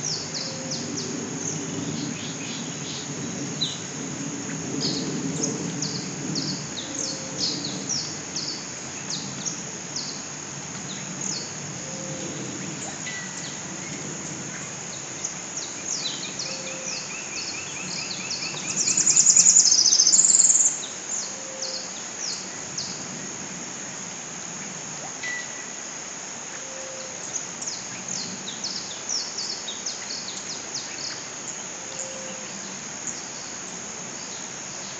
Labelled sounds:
Tropical Parula (Setophaga pitiayumi)
- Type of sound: song